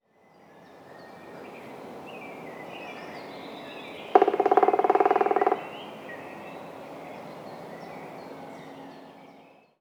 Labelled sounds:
Black Woodpecker (Dryocopus martius)
- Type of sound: drumming
- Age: adult
- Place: Tychy, Tychy, Silesian Voivodeship, Poland
- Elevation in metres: 280
- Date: 2023-05-11 19:30
- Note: Beech wood